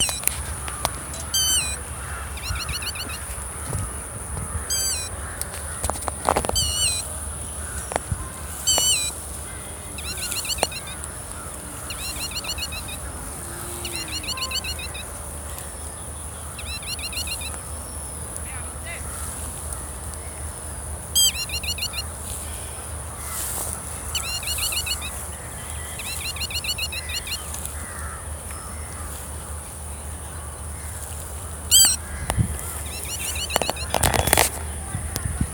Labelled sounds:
Yellow-wattled Lapwing (Vanellus malabaricus)
- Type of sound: alarm call
- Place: Nangiarkulangara, Alappuzha, Kerala, India
- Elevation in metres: 0
- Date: 2016-03-16 18:00
- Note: Two Birds seen. Gracing field